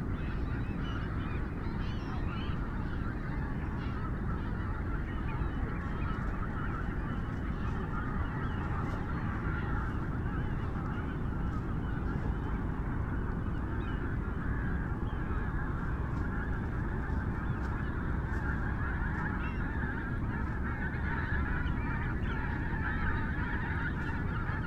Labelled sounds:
Pink-footed Goose (Anser brachyrhynchus)